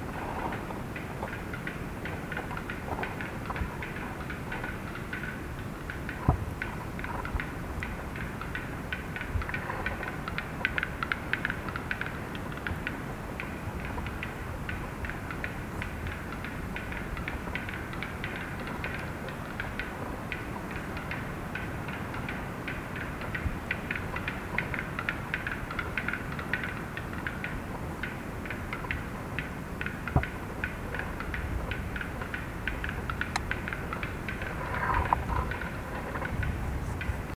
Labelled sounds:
Black-billed Capercaillie (Tetrao urogalloides)
- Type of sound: song